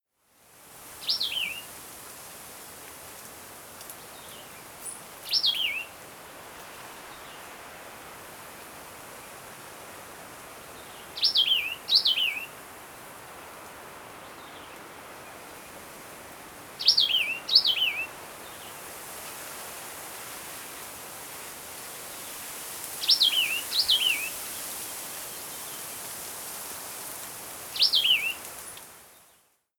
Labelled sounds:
Cuban Vireo (Vireo gundlachii)
- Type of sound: song
- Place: Playa Jibacoa, Santa Cruz del Norte, Artemisa Province, Cuba
- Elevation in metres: 80
- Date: 2022-03-07 08:30